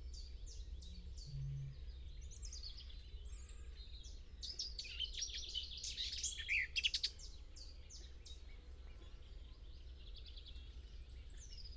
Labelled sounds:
Eurasian Blackcap (Sylvia atricapilla)
- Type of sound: song